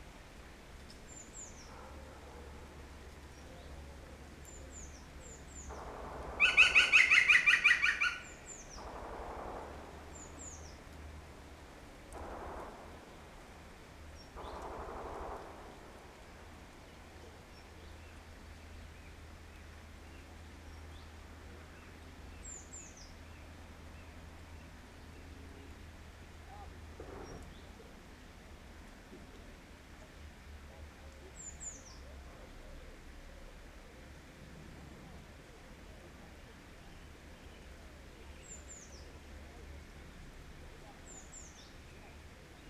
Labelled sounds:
European Green Woodpecker (Picus viridis)
- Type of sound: song